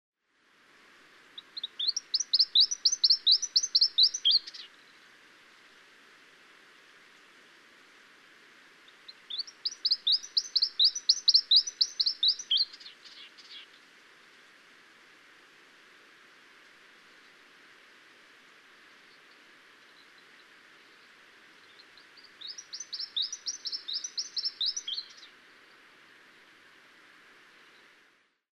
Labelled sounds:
Victorin's Warbler (Cryptillas victorini)
- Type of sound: song
- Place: Bain's Kloof, Wellington, Western Cape, South Africa
- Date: 2017-09-17 14:00